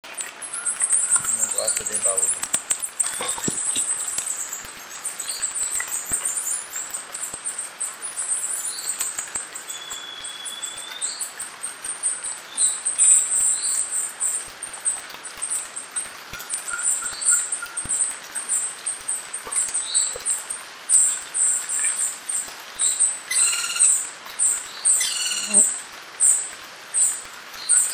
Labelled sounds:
Brown Tanager (Orchesticus abeillei)
- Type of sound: song
- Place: PE Intervales, Ribeirao Grande, São Paulo, Brazil
- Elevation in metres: 950
- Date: 2018-09-13 9:08